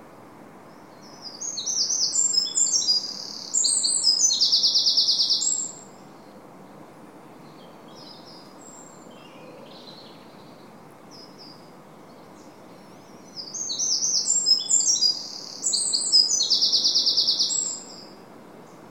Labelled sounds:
Eurasian Wren (Troglodytes troglodytes)
- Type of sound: song